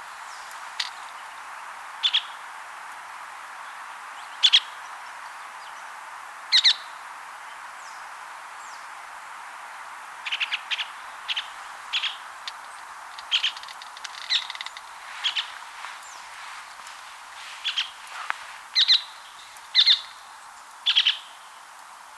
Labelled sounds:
Andean Parakeet (Bolborhynchus orbygnesius)
- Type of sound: call